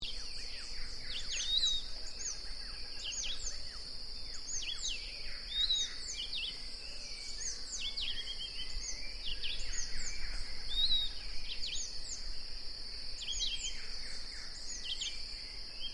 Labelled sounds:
Piratic Flycatcher (Legatus leucophaius)
- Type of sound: song
- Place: Reserva Ecológica de Guapi Açu (REGUA), RJ, Brazil
- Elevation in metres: 30
- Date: 2011-11-12 06:10
- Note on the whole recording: Somewhat distant bird, not much (or at all) louder than the non-target species. At the wetland pond near the volunteer dorms and lodge